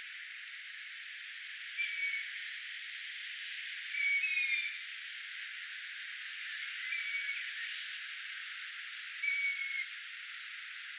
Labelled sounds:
Long-eared Owl (Asio otus)
- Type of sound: begging call